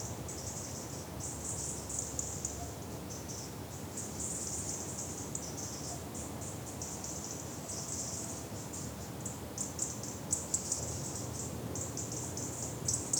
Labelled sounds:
European Robin (Erithacus rubecula)
- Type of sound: call